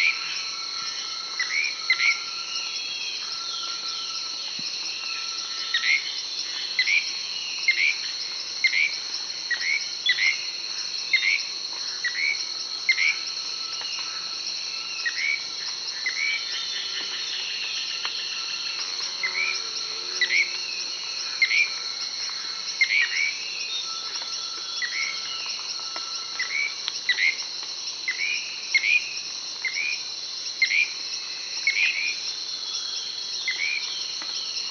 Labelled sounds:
Snow-capped Manakin (Lepidothrix nattereri)
- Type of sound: song